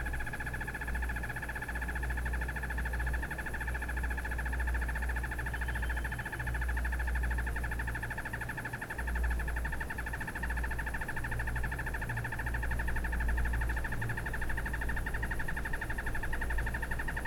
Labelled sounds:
Ash-colored Tapaculo (Myornis senilis)